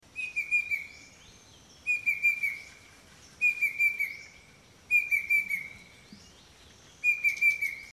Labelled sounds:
Banded Bay Cuckoo (Cacomantis sonneratii)
- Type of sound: song
- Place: Kaeng Krachan National Park, Thailand
- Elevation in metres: 100
- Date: 2017-03-15 11:00